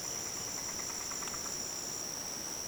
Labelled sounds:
Yellow-billed Cuckoo (Coccyzus americanus)
- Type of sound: call
- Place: Marshall Township (near Wexford), Allegheny County, Pennsylvania, United States
- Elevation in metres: 320
- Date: 2011-08-09 11:30
- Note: No modification. State Game Land No. 203